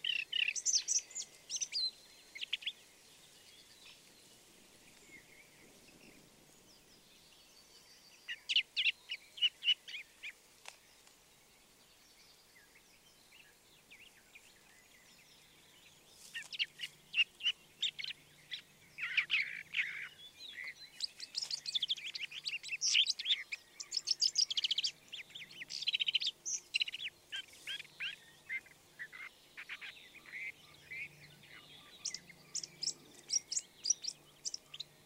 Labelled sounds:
Red-backed Shrike (Lanius collurio)